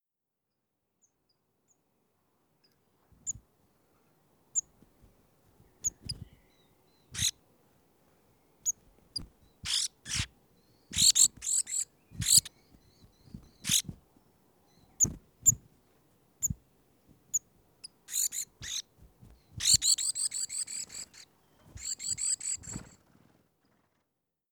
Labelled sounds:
Great Tit (Parus major)
- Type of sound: alarm call
- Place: Arnhem, Arnhem, Gelderland, Netherlands
- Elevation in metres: 10
- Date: 2017-06-17 05:47